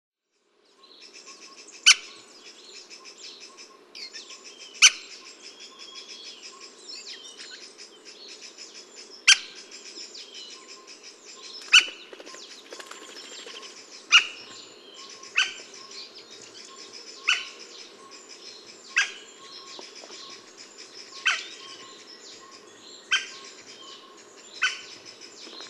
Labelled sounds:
Scaly-bellied Woodpecker (Picus squamatus)
- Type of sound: call
- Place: NW of Pangot, Uttarakhand, India
- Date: 2019-04-12 09:30